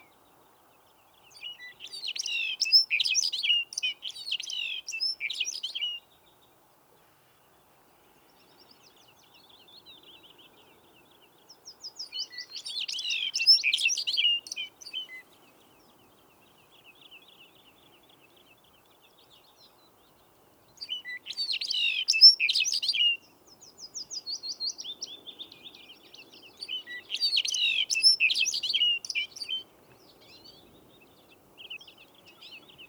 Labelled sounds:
Lapland Longspur (Calcarius lapponicus)
- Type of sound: song